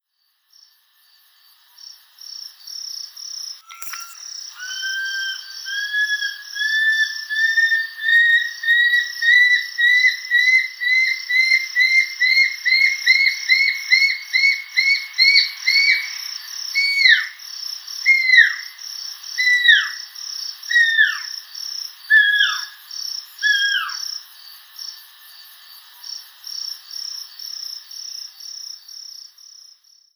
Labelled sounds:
Pearl-spotted Owlet (Glaucidium perlatum)
- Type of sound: song
- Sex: male
- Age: adult
- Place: Bissau, Bissau, Guinea-Bissau
- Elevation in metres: 30
- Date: 2020-01-10 22:29